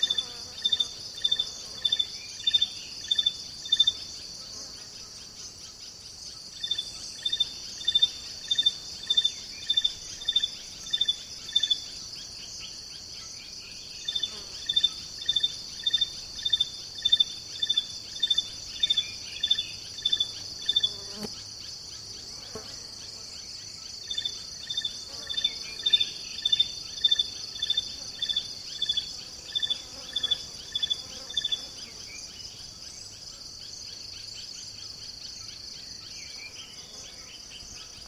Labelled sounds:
Stierling's Wren-Warbler (Calamonastes stierlingi)
- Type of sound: song